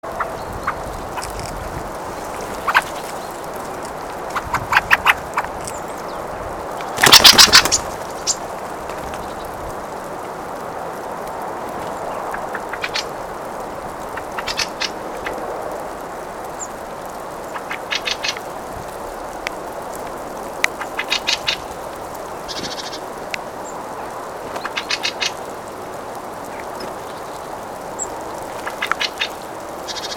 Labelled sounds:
Fieldfare (Turdus pilaris)
- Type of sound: call
- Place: Cheboksary, gorod Cheboksary, Chuvashia Republic, Russian Federation
- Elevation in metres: 150
- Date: 2015-01-05 13:30